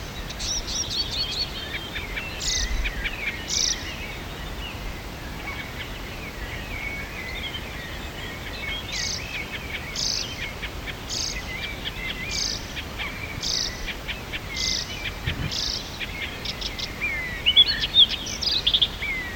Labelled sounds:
Blyth's Reed Warbler (Acrocephalus dumetorum)
- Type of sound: song